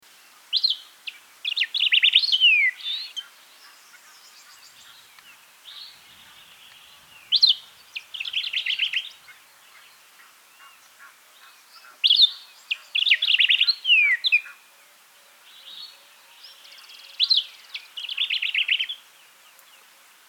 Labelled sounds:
Sombre Greenbul (Andropadus importunus)
- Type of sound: song
- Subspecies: oleaginus
- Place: Mkhuze Game Reserve, Kwazulu-Natal, South Africa
- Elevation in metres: 120
- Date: 2019-11-06 09:21